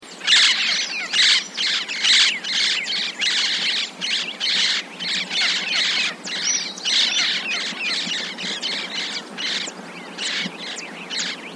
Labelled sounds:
Red-billed Parrot (Pionus sordidus)
- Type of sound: flight call
- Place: Siberia, Santa Cruz, Bolivia
- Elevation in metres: 2300
- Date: 1996-10-17
- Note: Party of five. At between 2200 and 2500 m